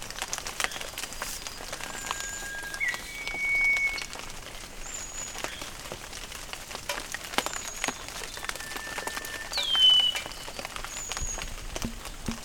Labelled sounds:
Bougainville Bush Warbler (Horornis haddeni)
- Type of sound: song